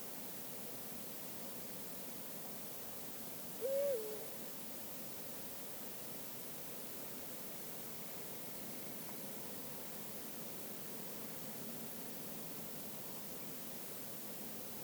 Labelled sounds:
Eurasian Eagle-Owl (Bubo bubo)
- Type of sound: song